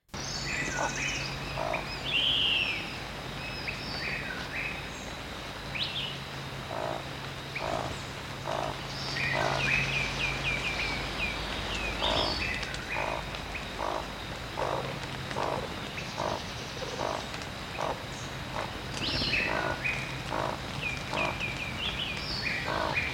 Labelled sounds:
Crimson-rumped Toucanet (Aulacorhynchus haematopygus)
- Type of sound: call
- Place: Reserva privada Yotoco, Yotoco, Valle del Cauca, Colombia
- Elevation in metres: 1400
- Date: 2003-02-24